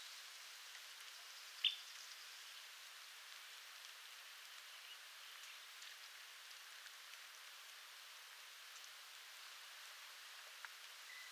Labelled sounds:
Alder Flycatcher (Empidonax alnorum)
- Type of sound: call